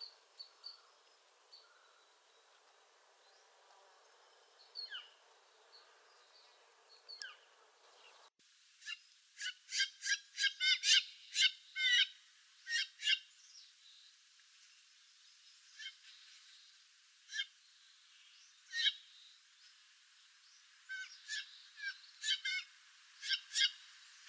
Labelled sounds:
Steller's Jay (Cyanocitta stelleri)
- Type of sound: call